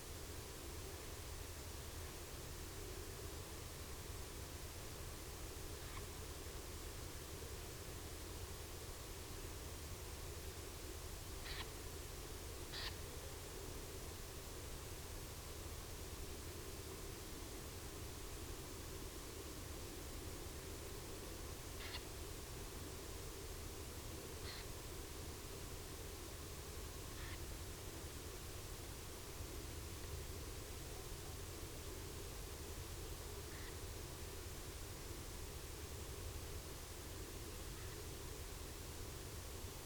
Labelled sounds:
Common Snipe (Gallinago gallinago)
- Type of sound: flight call, nocturnal flight call
- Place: Tjele, Viborg Municipality, Central Denmark Region, Denmark
- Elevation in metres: 10
- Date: 2022-12-07 01:30